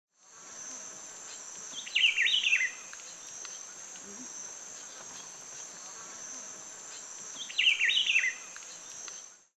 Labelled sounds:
Marsh Tchagra (Bocagia minuta)
- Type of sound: song
- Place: Lake Mweru around Chabilikila, Luapula province, Zambia
- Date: 2016-09-18 08:30